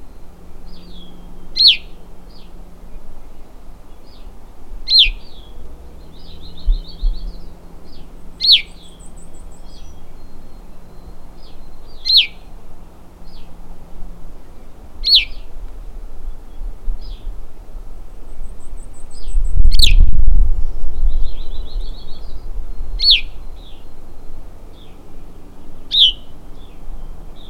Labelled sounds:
Bicknell's Thrush (Catharus bicknelli)
- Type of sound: call